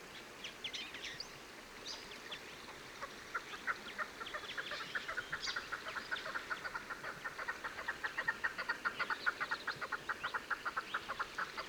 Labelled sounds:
Chukar Partridge (Alectoris chukar)
- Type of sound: song
- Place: Chandmani, Khovd, Mongolia
- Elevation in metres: 3400
- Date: 2022-10-02 07:30